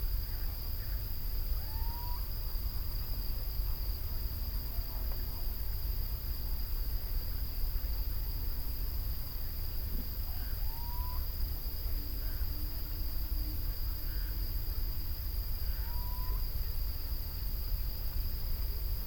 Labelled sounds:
Little Owl (Athene noctua)
- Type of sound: song
- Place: Mas d'Agon, Camargue, France
- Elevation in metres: 0
- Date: 2023-07-23 02:00